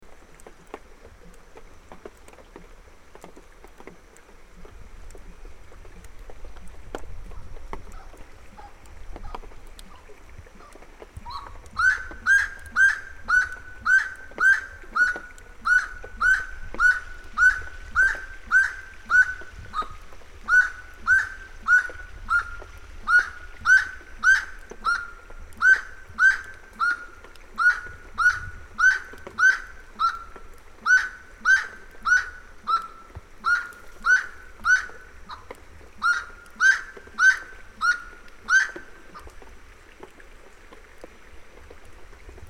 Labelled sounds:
Slaty-breasted Wood Rail (Aramides saracura)
- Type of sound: song
- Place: Forestal Belga (Cruce Caballero), San Pedro, Misiones, Argentina
- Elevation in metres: 420
- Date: 2019-10-18 14:00